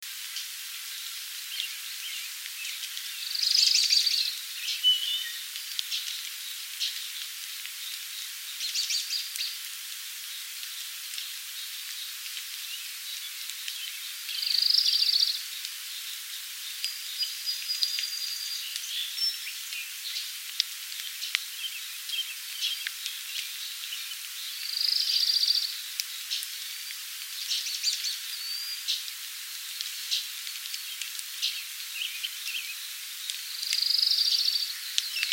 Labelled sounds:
Orange-crowned Warbler (Leiothlypis celata)
- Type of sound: song
- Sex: male
- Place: Tualatin River NWR, Washington County, Oregon, United States
- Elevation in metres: 40
- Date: 2019-04-14 13:27